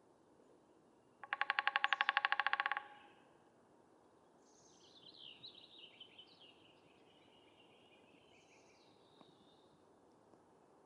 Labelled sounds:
American Three-toed Woodpecker (Picoides dorsalis)
- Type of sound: drumming